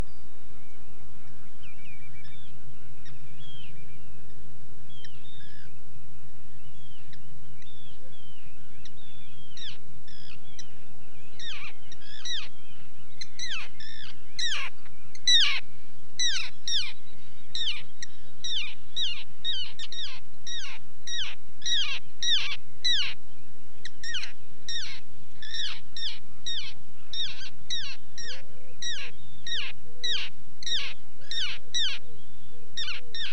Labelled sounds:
Common Tern (Sterna hirundo)
- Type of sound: flight call
- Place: Carne, Wexford, County Wexford, Ireland
- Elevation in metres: 0
- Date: 2022-07-09 07:30